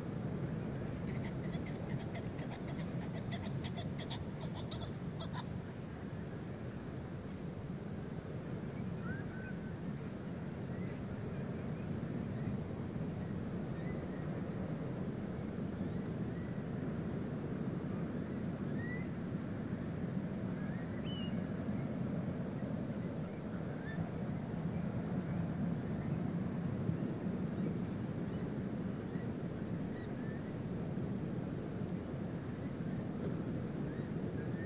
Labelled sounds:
Redwing (Turdus iliacus)
- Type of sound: nocturnal flight call